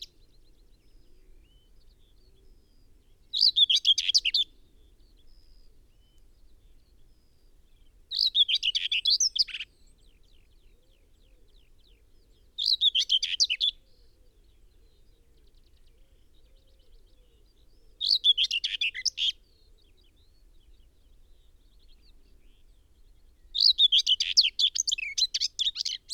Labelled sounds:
Common Whitethroat (Curruca communis)
- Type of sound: song